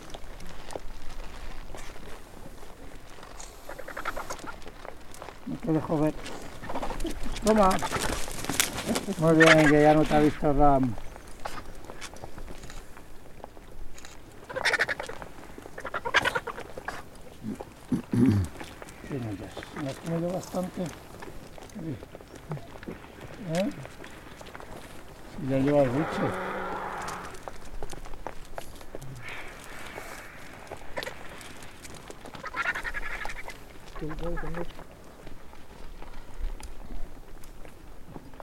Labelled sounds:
Griffon Vulture (Gyps fulvus)
- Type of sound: call